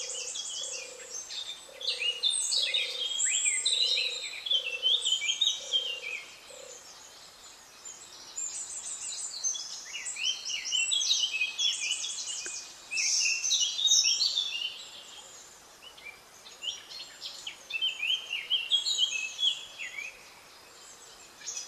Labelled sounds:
Eurasian Blackcap (Sylvia atricapilla)
- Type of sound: song